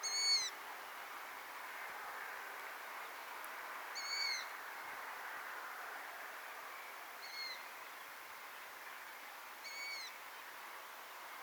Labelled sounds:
Long-eared Owl (Asio otus)
- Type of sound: begging call
- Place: Kastrup, Copenhagen Municipality, Capital Region of Denmark, Denmark
- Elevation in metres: 0
- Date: 2019-06-25 03:30